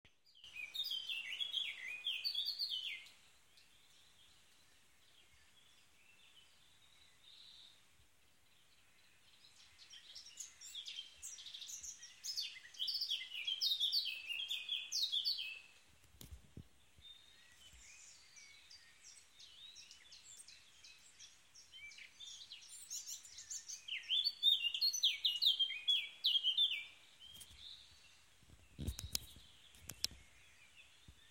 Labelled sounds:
Eurasian Blackcap (Sylvia atricapilla)
- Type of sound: song
- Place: Assais-les-Jumeaux, Deux-Sèvres, Aquitaine Limousin Poitou-Charentes, France
- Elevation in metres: 90
- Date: 2016-05-26 14:30